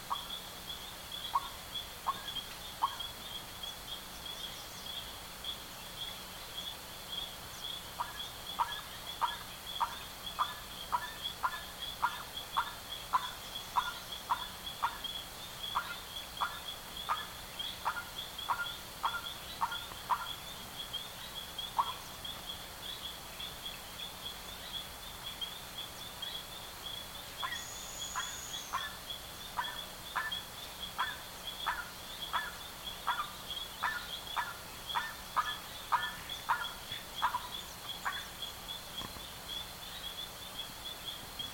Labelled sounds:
Cauca Guan (Penelope perspicax)
- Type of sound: song